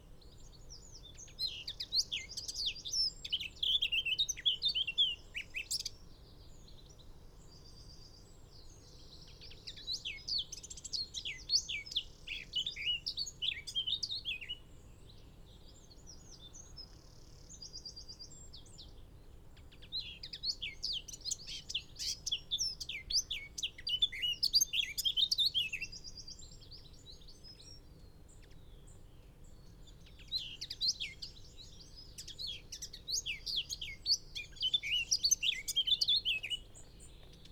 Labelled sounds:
Eurasian Blackcap (Sylvia atricapilla)
- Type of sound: song